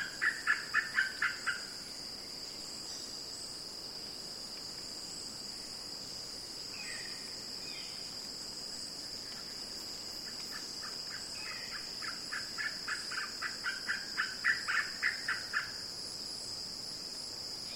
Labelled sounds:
Yellow-whiskered Greenbul (Eurillas latirostris)
- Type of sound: song